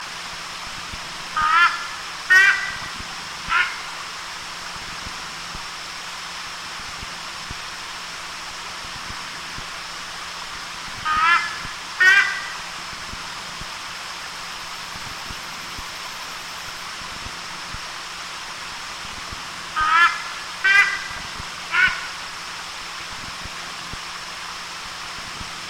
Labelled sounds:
Collared Brushturkey (Talegalla jobiensis)
- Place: Dabra, Southern Mamberamo basin, Papua, Indonesia
- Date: 2000-09-06 07:00